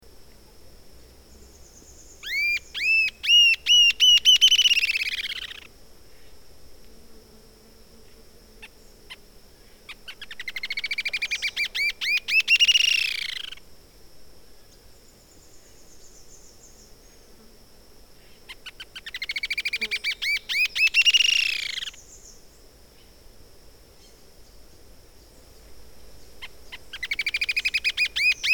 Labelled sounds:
Rufous-tailed Jacamar (Galbula ruficauda)
- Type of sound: song
- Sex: male
- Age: adult
- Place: Lençóis, Bahia, Brazil
- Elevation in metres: 340
- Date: 2020-07-23 09:00